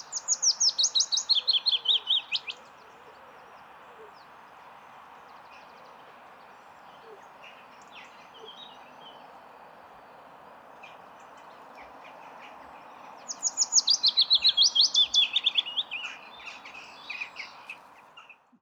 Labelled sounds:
Willow Warbler (Phylloscopus trochilus)
- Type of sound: song